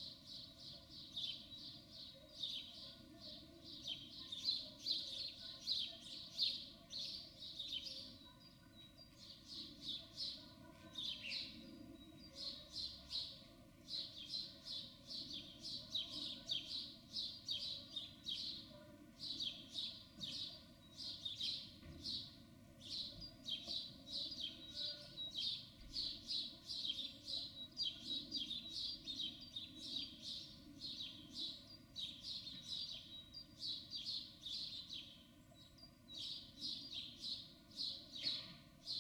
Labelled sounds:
House Sparrow (Passer domesticus)